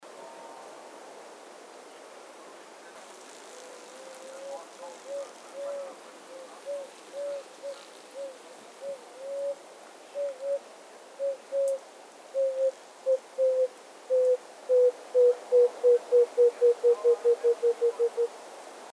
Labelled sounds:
Emerald-spotted Wood Dove (Turtur chalcospilos)
- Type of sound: song
- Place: Bale, Oromia, Ethiopia
- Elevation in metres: 1700
- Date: 2015-01-16 16:23